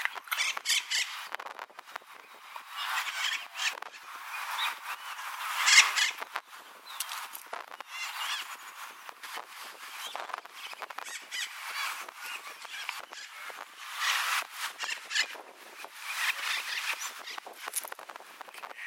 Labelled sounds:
Red-shouldered Macaw (Diopsittaca nobilis)
- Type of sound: call
- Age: adult
- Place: Georgetown, Demerara-Mahaica, Guyana
- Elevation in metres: 0
- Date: 2020-01-20 16:30
- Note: Distant calls from a pair of individuals perched about 15 high in tall trees. Flew into tree and remained for a short time before flying off